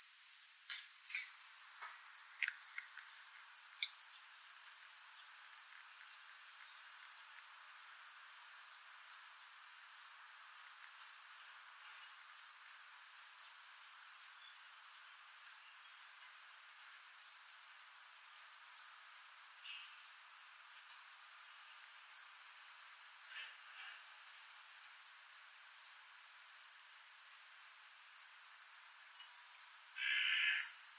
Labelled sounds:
Black Redstart (Phoenicurus ochruros)
- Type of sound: begging call, call
- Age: juvenile
- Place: Münchenstein, Arlesheim, Basel-Landschaft, Switzerland
- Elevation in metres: 300
- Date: 2020-07-13 08:30